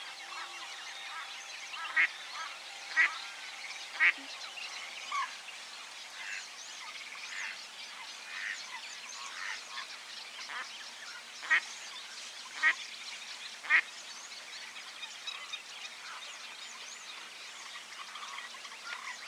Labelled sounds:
Common Shelduck (Tadorna tadorna)
- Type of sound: call
- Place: Portiragnes, Hérault, Occitanie, France
- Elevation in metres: 0
- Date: 2021-05-06 08:00